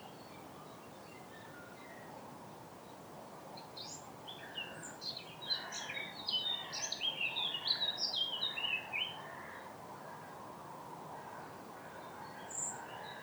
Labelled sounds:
Eurasian Blackcap (Sylvia atricapilla)
- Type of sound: song